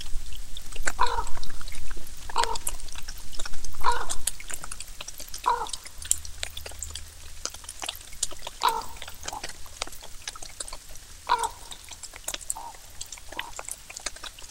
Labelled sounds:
Northern Raven (Corvus corax)
- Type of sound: call